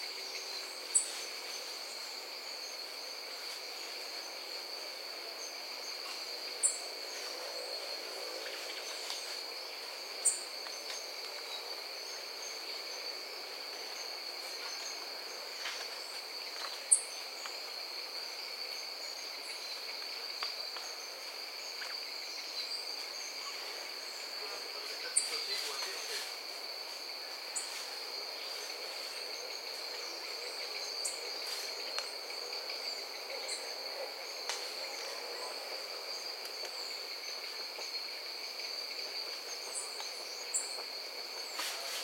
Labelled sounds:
Bananaquit (Coereba flaveola)
- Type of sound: song
- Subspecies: bananivora
- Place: Los Limones, Dominican Republic
- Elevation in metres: 280
- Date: 2014-09-29 08:30